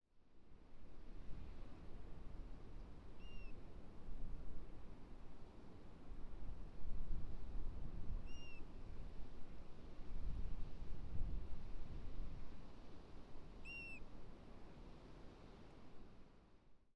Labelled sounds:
European Golden Plover (Pluvialis apricaria)
- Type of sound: flight call
- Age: adult
- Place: Grenen, Skagen, Frederikshavn Municipality, North Denmark Region, Denmark
- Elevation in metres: 0
- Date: 2022-08-21 08:15
- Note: migrating bird; filters used: fade-in, fade-out